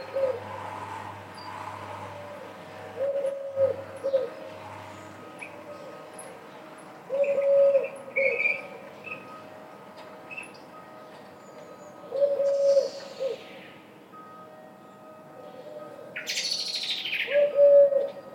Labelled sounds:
Eurasian Collared Dove (Streptopelia decaocto)
- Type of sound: song